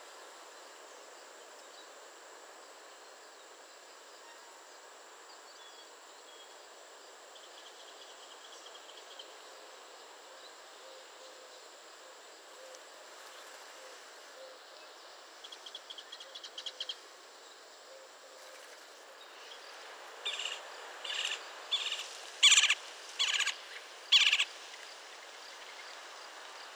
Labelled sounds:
Velasquez's Woodpecker (Melanerpes santacruzi)